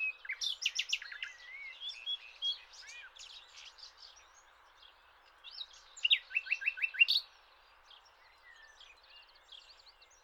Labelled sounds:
Common Nightingale (Luscinia megarhynchos)